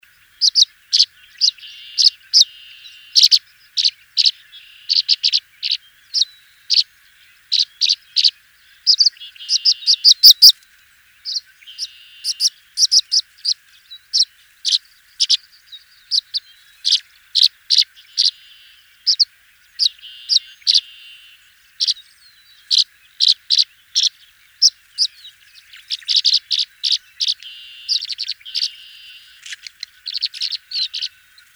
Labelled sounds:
Tree Swallow (Tachycineta bicolor)
- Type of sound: song
- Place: Huntingdon Valley, PA, United States
- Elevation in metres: 50
- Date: 2013-04-13 09:00
- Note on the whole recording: male near and at nest box